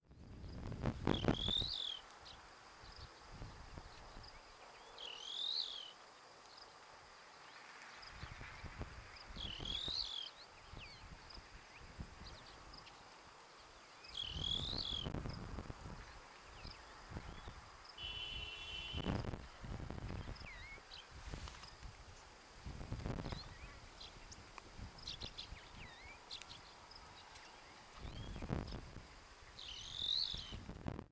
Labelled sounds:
Yemen Serin (Crithagra menachensis)
- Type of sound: call?
- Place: Tawi Atayr, Dhofar Governorate, Oman
- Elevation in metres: 650
- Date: 2018-12-02 15:30
- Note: Vocalisation given repeatedly by one of two birds perched on overhead wires; they were there and vocalising repeatedly like this for almost 5mins. No other vocalisations heard. I am not unsure if this represents a call or song; this vocalisation appears not to be noted in HBW-Alive nor in 'Birds of the Middle East' field guide. It can also be heard in this recording: XC71576 . High pass filter set to 1500Hz applied to reduce wind hum